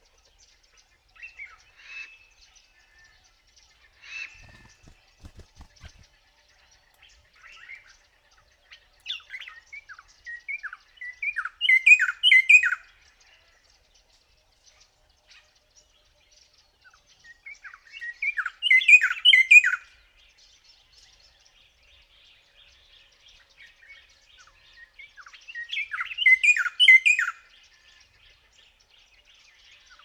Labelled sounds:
White-browed Robin-Chat (Cossypha heuglini)
- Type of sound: song